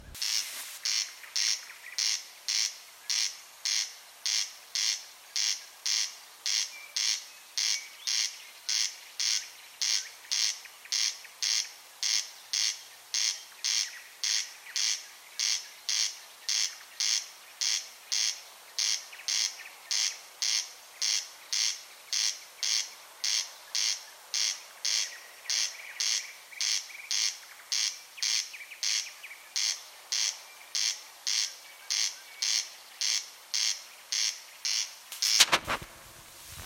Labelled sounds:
Corn Crake (Crex crex)
- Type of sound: song
- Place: Herrebrotippen, Norrköping municipality, Östergötland county, Sweden
- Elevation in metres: 30
- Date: 2020-05-28 01:30